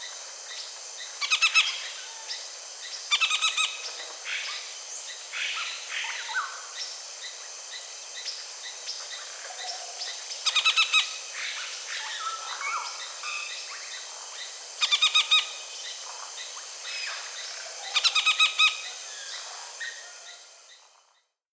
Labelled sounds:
Yellow-tufted Woodpecker (Melanerpes cruentatus)
- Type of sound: call
- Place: Reserva Natural Palmarí, Rio Javarí, AM, Brazil
- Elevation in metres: 80
- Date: 2018-10-01 14:00